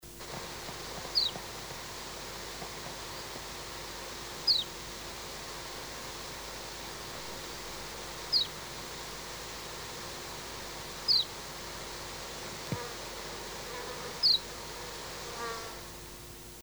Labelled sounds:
Rufous-webbed Bush Tyrant (Cnemarchus rufipennis)
- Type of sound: call
- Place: Puno: El Torro, Peru
- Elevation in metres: 4300
- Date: 1983-12-27